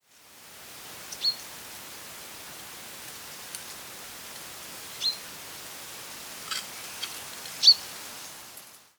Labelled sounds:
Common Chaffinch (Fringilla coelebs)
- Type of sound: call
- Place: Tanoeiro, Castro Marim, Faro, Portugal
- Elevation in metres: 80
- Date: 2020-02-17 16:14